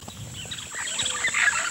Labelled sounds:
Dwarf Cuckoo (Coccycua pumila)
- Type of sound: song
- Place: Tucupita area, Delta Amac, Venezuela
- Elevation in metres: 20
- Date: 2003-08-03 07:30
- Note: ID certainty 100%. (Archiv. tape 175 side A track 44 seq. B)